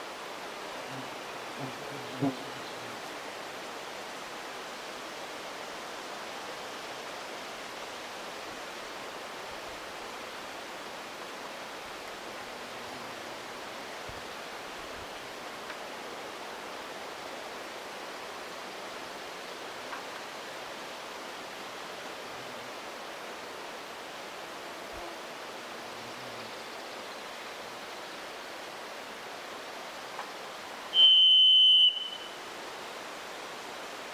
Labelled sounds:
Varied Thrush (Ixoreus naevius)
- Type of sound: song